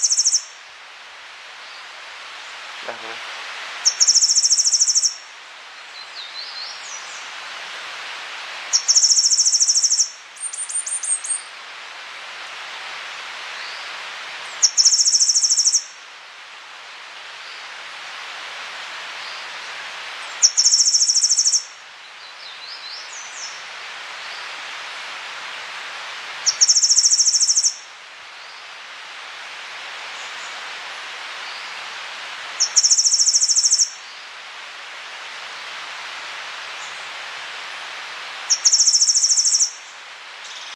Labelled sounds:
Temminck's Seedeater (Sporophila falcirostris)
- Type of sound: song